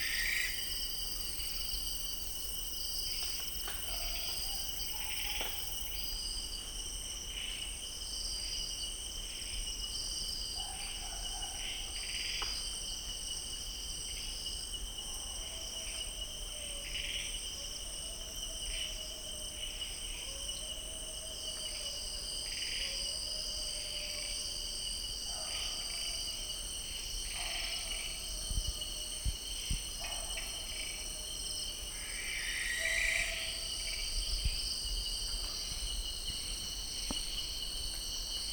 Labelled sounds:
Western Barn Owl (Tyto alba)
- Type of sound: call